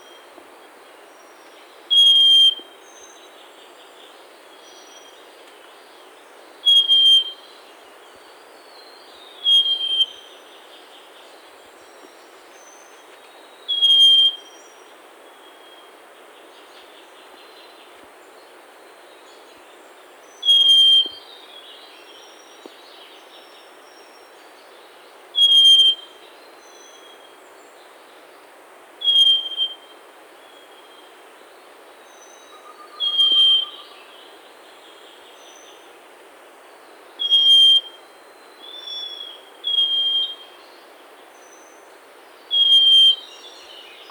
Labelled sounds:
Eyebrowed Wren-Babbler (Napothera epilepidota)
- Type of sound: song